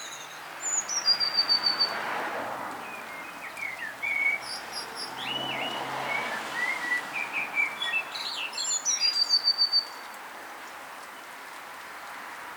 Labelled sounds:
Eurasian Blue Tit (Cyanistes caeruleus)
- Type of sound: song